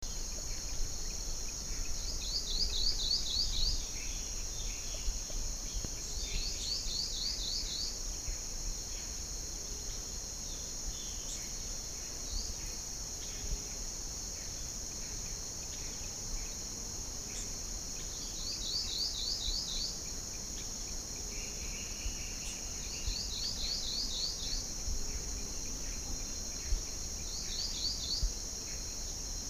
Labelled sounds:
Rufous-crowned Greenlet (Hylophilus poicilotis)
- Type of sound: song
- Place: Salseiro, Vidal Ramos, Santa Catarina, Brazil
- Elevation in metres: 400
- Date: 2010-01-15 09:15